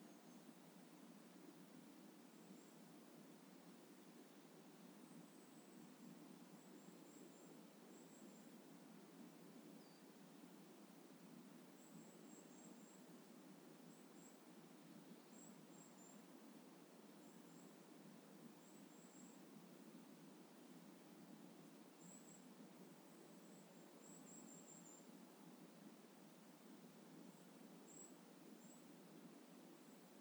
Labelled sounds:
Goldcrest (Regulus regulus)
- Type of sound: call